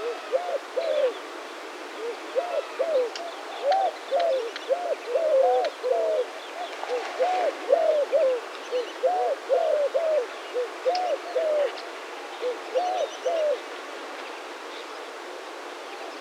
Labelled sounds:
Burmese Collared Dove (Streptopelia xanthocycla)